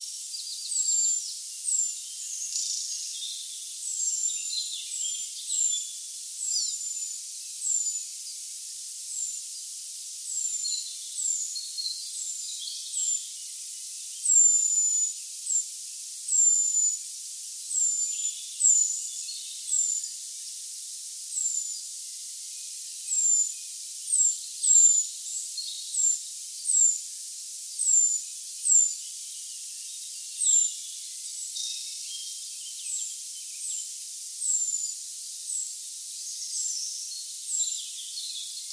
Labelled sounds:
European Robin (Erithacus rubecula)
- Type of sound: alarm call
- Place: Siebentischwald, Augsburg, Bavarian Swabia, Bavaria, Germany
- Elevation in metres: 500
- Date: 2014-05-25 06:00